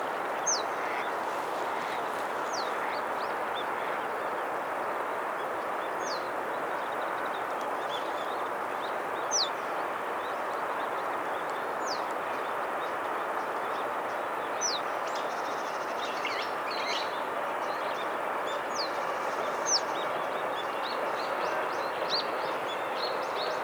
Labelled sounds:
Common Reed Bunting (Emberiza schoeniclus)
- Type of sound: call
- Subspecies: pyrrhulina
- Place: Kasai Rinkai Park, Japan
- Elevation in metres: 10
- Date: 2023-12-27 08:00